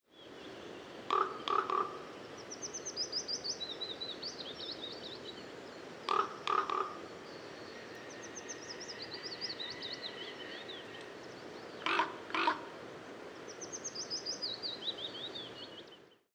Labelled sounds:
Northern Raven (Corvus corax)
- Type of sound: alarm call, flight call
- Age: adult
- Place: Kielder Forest, Northumberland, England, United Kingdom
- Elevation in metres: 200
- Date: 2004-05-13 08:30
- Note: alarm in flight to Peregrine near nest